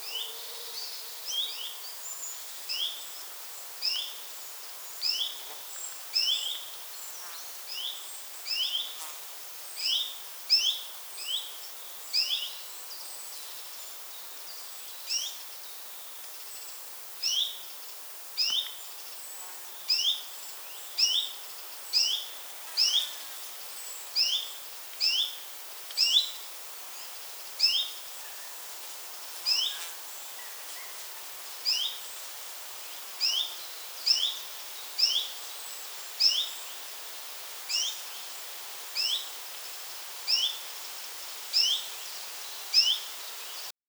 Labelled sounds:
Common Chiffchaff (Phylloscopus collybita)